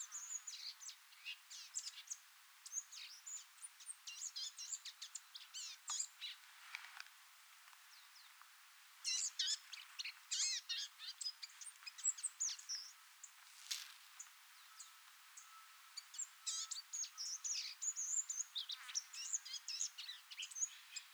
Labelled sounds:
Blue-grey Gnatcatcher (Polioptila caerulea)